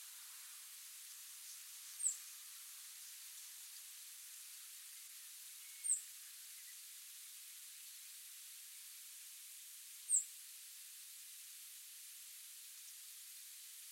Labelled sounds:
Rock Bunting (Emberiza cia)
- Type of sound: call